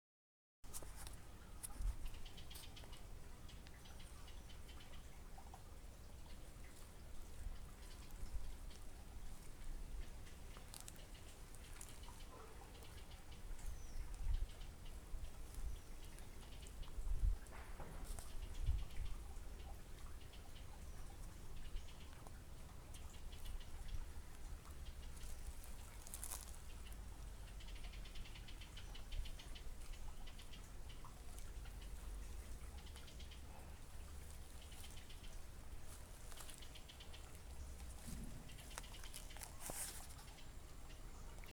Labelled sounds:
House Wren (Troglodytes aedon)
- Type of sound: call
- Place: Cortijo de San José, Sabaneta, Antioquia, Colombia
- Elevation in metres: 1700
- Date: 2013-10-18 14:41